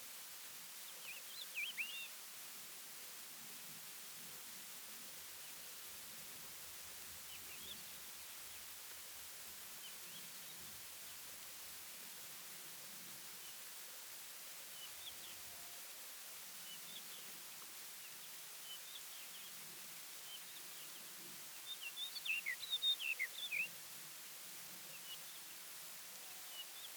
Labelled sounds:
Common Rock Thrush (Monticola saxatilis)